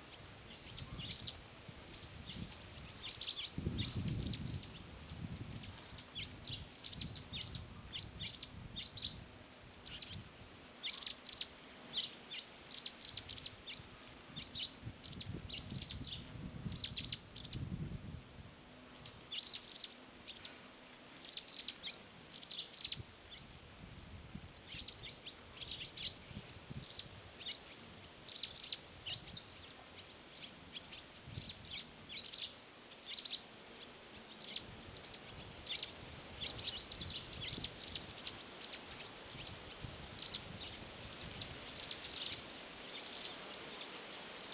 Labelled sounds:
Barn Swallow (Hirundo rustica)